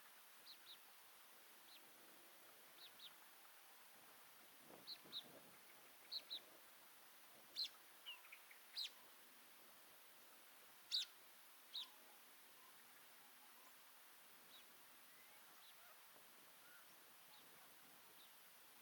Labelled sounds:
Richard's Pipit (Anthus richardi)
- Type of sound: flight call
- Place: Lauwersoog, Kustweg, Netherlands
- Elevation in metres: 98
- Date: 2023-12-02 13:30
- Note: Bird recorded during viz mig count. Today 3 Richard's Pipits passed, that's quite special (third time this happened). The recorded bird is the last one